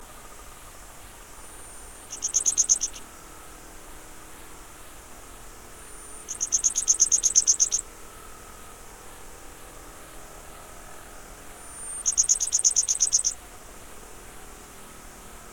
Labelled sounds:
Worthen's Sparrow (Spizella wortheni)
- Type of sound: song
- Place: San Juan del Prado area, Nuevo Leon, Mexico
- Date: 2000-05-31 07:00
- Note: ID certainty 100%. (Archiv. tape 101 side B track 56 seq. A)